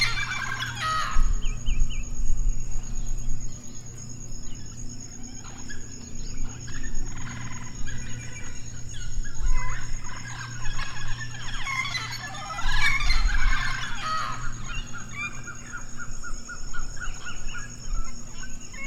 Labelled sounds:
Southern Mealy Amazon (Amazona farinosa)
- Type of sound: call